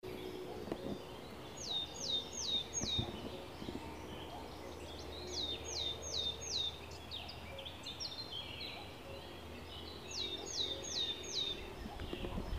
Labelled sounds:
Willow Tit (Poecile montanus)
- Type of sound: song
- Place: Zeewolde, Zeewolde, Flevoland, Netherlands
- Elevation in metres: 0
- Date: 2016-05-16 11:40